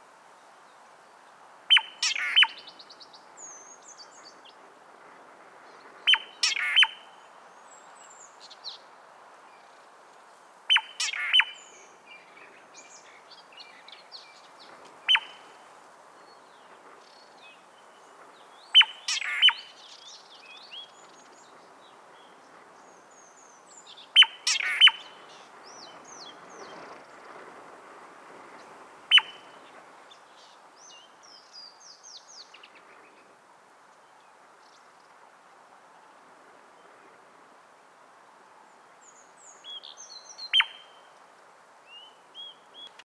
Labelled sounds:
Crimson-breasted Shrike (Laniarius atrococcineus)
- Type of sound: song